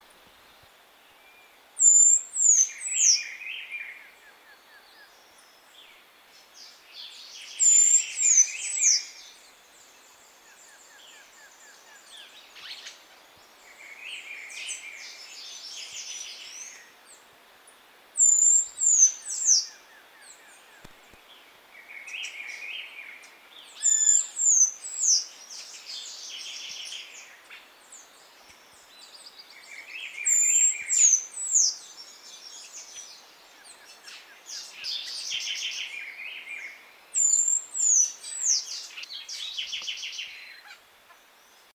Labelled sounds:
Half-collared Sparrow (Arremon semitorquatus)
- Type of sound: song
- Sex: male
- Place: Pousada Paraíso, Taquaril - Petrópolis - RJ, Brazil
- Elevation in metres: 1400
- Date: 2013-10-14 06:00